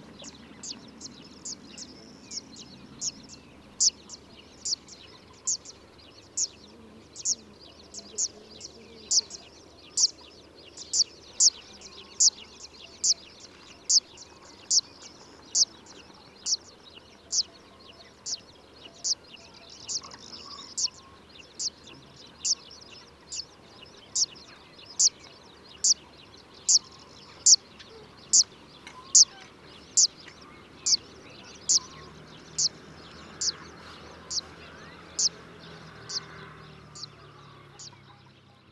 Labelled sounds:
Zitting Cisticola (Cisticola juncidis)
- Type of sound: song